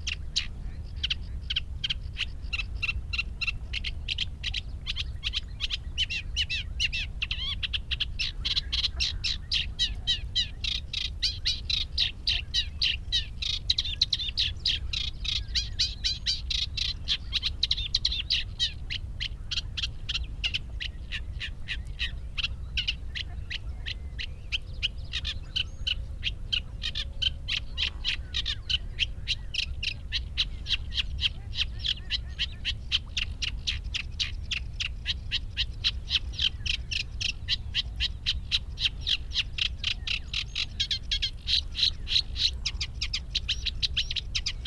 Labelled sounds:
Eurasian Reed Warbler (Acrocephalus scirpaceus)
- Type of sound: song